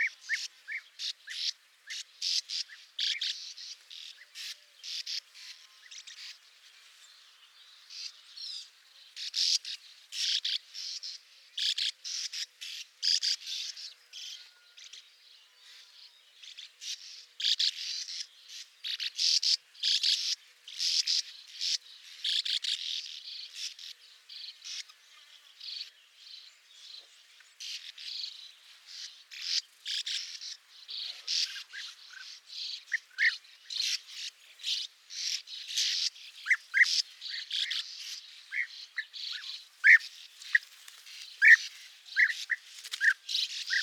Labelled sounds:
Sand Martin (Riparia riparia)